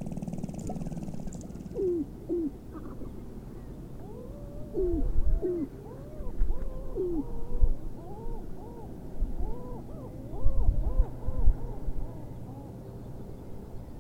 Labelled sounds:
Sharp-tailed Grouse (Tympanuchus phasianellus)